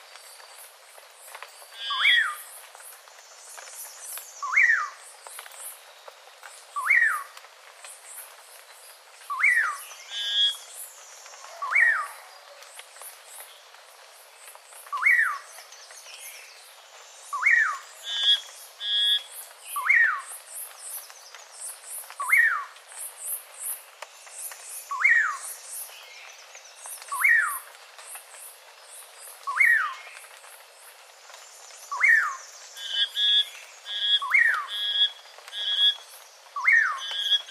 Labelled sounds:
Pauraque (Nyctidromus albicollis)
- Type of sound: song
- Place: Mindo, Pichincha, Ecuador
- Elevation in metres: 1200
- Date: 2015-03-01 06:00